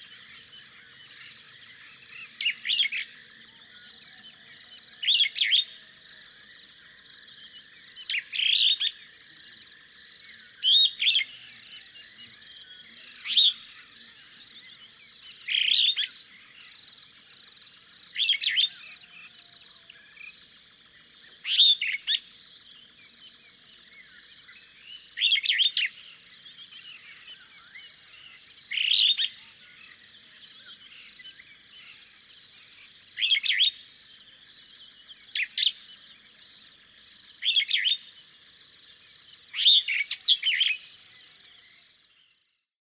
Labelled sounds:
Superb Starling (Lamprotornis superbus)
- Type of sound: song